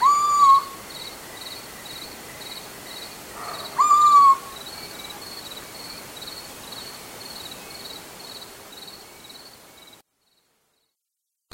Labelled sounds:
Little Owl (Athene noctua)
- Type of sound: call